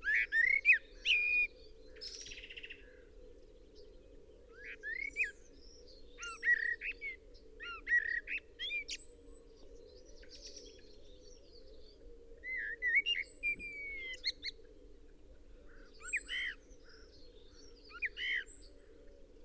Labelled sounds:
Common Blackbird (Turdus merula)
- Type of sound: song